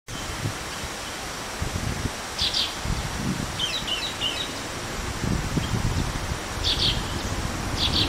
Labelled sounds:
Sultan Tit (Melanochlora sultanea)
- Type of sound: song
- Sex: male
- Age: adult
- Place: The Gap, Selangor, Malaysia
- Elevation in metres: 850
- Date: 2021-05-05 12:30